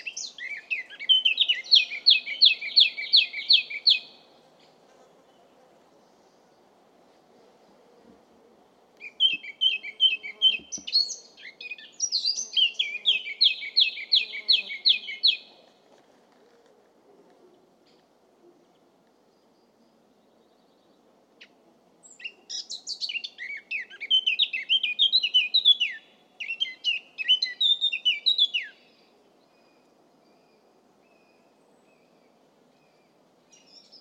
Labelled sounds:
Eurasian Blackcap (Sylvia atricapilla)
- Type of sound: song